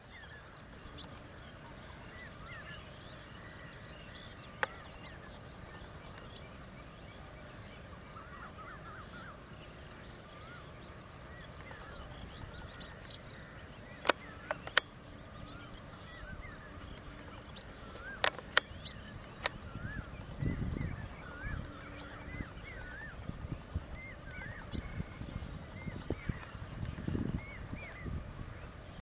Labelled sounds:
Paddyfield Pipit (Anthus rufulus)
- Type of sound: call
- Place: Pardaha, Durgapur, Bardhaman, West Bengal, India
- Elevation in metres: 80
- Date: 2014-04-05 7:09